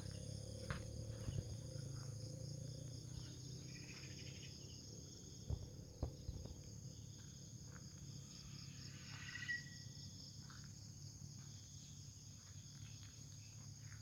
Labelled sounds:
Malayan Black Magpie (Platysmurus leucopterus)